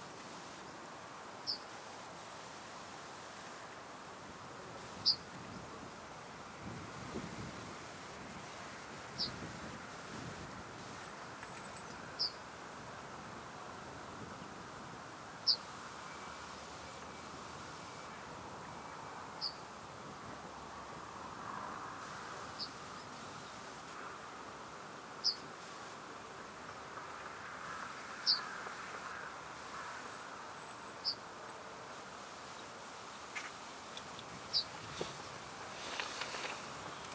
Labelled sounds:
Yellowhammer (Emberiza citrinella)
- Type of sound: call